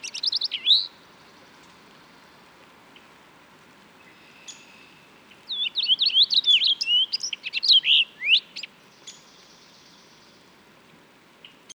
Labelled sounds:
Purple Finch (Haemorhous purpureus)
- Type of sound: song